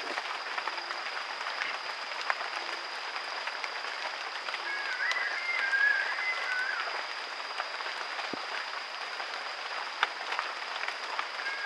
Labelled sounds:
Arfak Catbird (Ailuroedus arfakianus)
- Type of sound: song